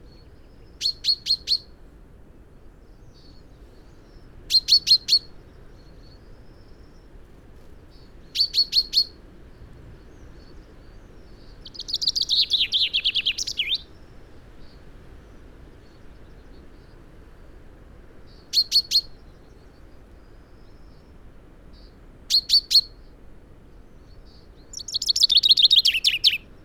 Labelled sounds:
Common Chaffinch (Fringilla coelebs)
- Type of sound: call, song
- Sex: male
- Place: Ryedale (near West Lutton), North Yorkshire, England, United Kingdom
- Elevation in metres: 100
- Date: 2014-03-14 06:44
- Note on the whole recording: Chaffinch song and calls ... not filtered ... parabolic